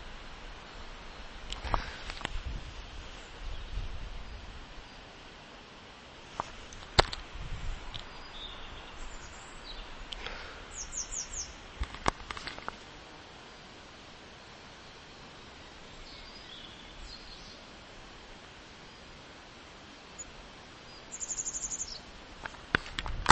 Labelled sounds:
Grey Wagtail (Motacilla cinerea)
- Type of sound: song